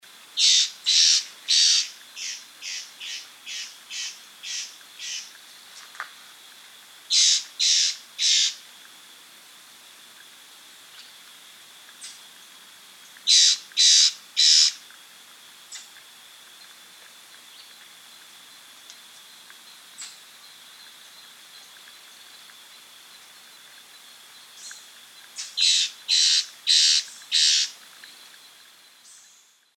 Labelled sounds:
Star-throated Antwren (Rhopias gularis)
- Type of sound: call, call a
- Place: Boraceia Biological Station, SP state, Brazil
- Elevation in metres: 825
- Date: 2000-05-31 16:40